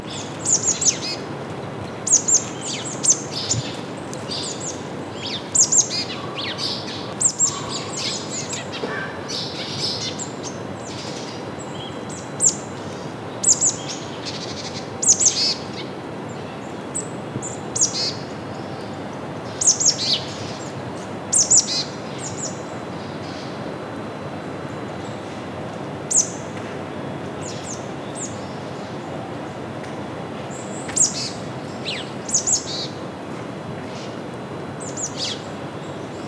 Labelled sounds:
Marsh Tit (Poecile palustris)
- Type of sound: call, song
- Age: adult
- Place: Sapporo, Hokkaido, Japan
- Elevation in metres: 20
- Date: 2023-10-29 07:30